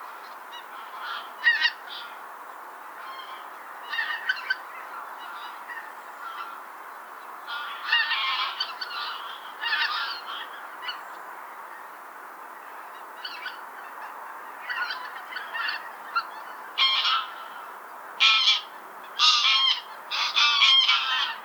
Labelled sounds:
Greater White-fronted Goose (Anser albifrons)
- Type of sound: flight call